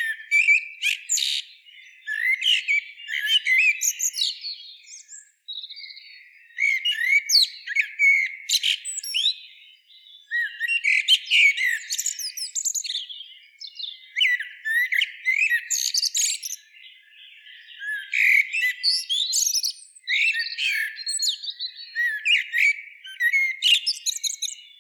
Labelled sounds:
Common Blackbird (Turdus merula)
- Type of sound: song